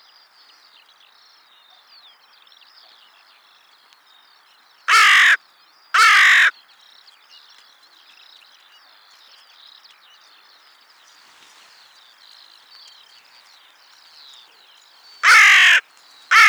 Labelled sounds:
Hooded Crow (Corvus cornix)
- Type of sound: call